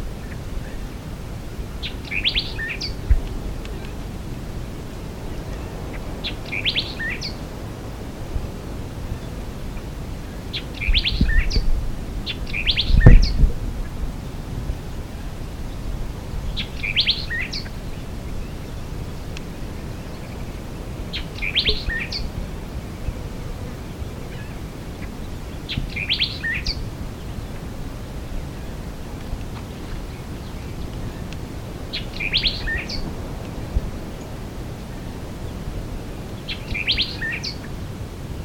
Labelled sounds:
White-eyed Vireo (Vireo griseus)
- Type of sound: song